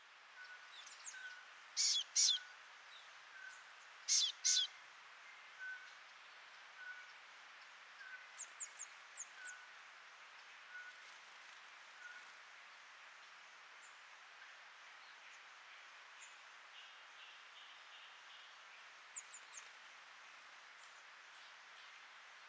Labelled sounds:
Collared Sunbird (Hedydipna collaris)
- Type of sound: call
- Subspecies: elachior
- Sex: female
- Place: Maruri, Nairobi, Kenya
- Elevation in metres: 1600
- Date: 2015-12-06 09:30
- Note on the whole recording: Calling while feeding; very confident bird: recorded at close range (2-3 meters). Ssp. based on range given in Birds of the World